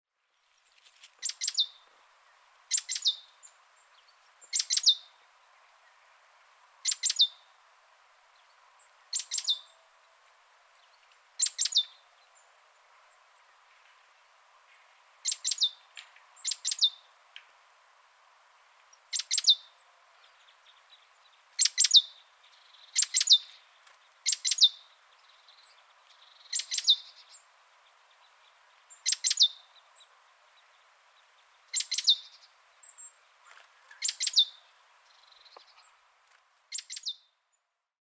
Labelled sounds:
Great Tit (Parus major)
- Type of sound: call
- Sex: male
- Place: Gmina Lipowiec Kościelny, Mława County, Masovian Voivodeship, Poland
- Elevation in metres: 160
- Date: 2014-02-23 15:00